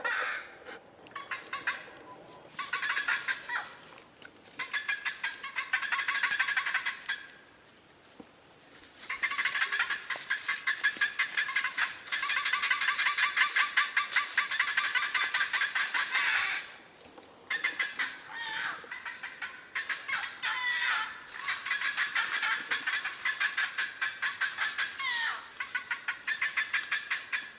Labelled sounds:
Red-throated Caracara (Ibycter americanus)
- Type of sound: alarm call